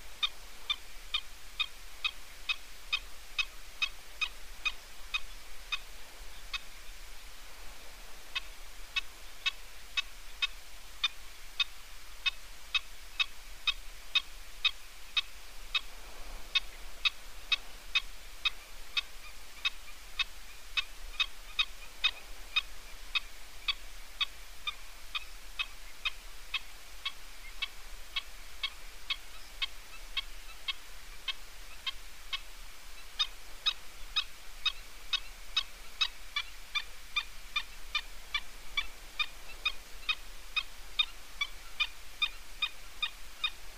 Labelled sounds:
Black-winged Stilt (Himantopus himantopus)
- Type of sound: call